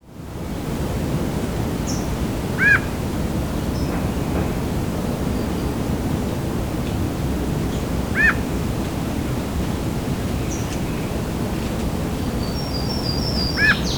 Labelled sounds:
White-necked Thrush (Turdus albicollis)
- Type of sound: call
- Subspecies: albicollis
- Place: Serra dos Cocais, Valinhos, São Paulo, Brazil
- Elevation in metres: 800
- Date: 2020-08-04 08:30